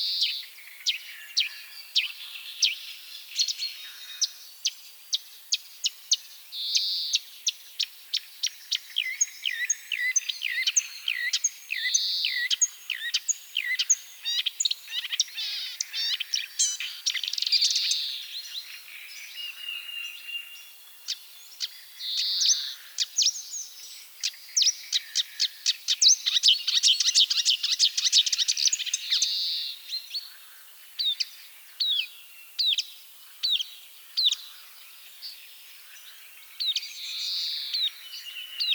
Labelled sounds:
Marsh Warbler (Acrocephalus palustris)
- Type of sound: song